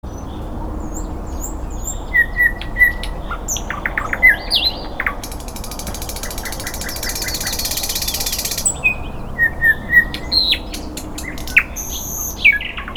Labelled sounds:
Thrush Nightingale (Luscinia luscinia)
- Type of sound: song
- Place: Moskakasy, Morgaushskiy rayon, Chuvashia, Russian Federation
- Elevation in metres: 180
- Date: 2016-05-15 19:30